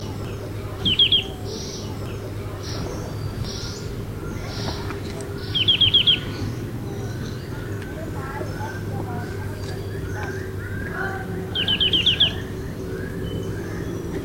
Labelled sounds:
Chestnut-vented Nuthatch (Sitta nagaensis)
- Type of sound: call
- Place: Doi Ang Khang, North Western Thailand, Thailand
- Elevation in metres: 1400
- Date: 2011-12-04 07:00